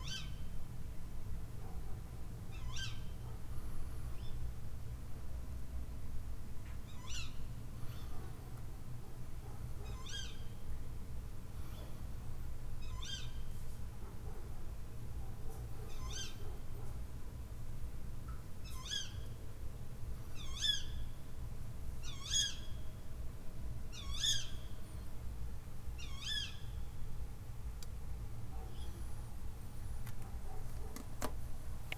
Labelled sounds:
Tawny Owl (Strix aluco)